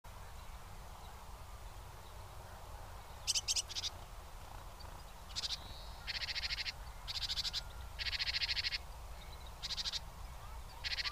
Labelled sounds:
Great Tit (Parus major)
- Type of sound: call
- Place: espartinas, sevilla, andalucía, Spain
- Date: 2017-02-26